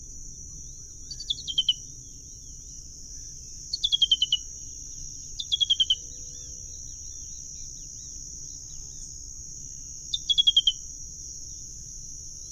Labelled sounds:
Grey-breasted Crake (Laterallus exilis)
- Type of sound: call
- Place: Minatitlán, Minatitlán, Veracruz, Mexico
- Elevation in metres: 10
- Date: 2015-07-02 08:00